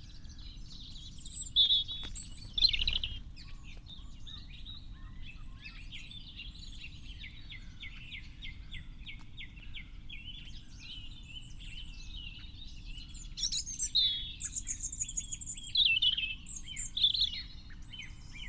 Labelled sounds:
European Robin (Erithacus rubecula)
- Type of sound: song